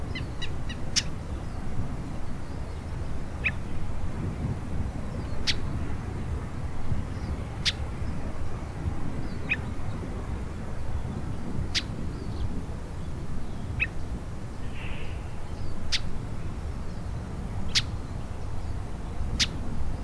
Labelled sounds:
Yellow-hooded Blackbird (Chrysomus icterocephalus)
- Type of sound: call
- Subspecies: bogotensis
- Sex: female, male
- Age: adult
- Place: Ecoparque Sabana, Colombia
- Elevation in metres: 2600
- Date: 2019-03-25 08:00